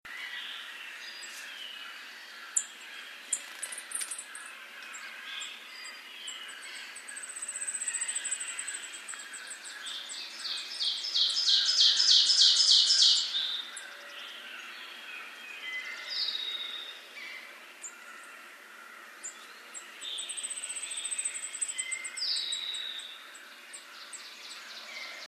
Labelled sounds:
Chipping Sparrow (Spizella passerina)
- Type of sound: call
- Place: Prime Hook, DE, United States
- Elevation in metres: 0
- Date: 2011-05-01 07:05